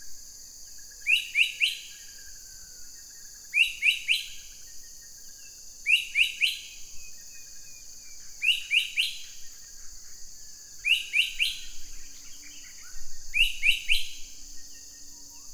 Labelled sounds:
Dusky Long-tailed Cuckoo (Cercococcyx mechowi)
- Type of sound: song
- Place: Mainaro, Kibale National Park, Kamwenge, Western Region, Uganda
- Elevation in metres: 1200
- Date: 2013-03-21 08:30